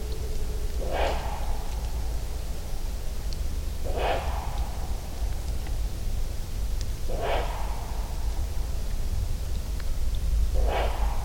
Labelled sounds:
Ural Owl (Strix uralensis)
- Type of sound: song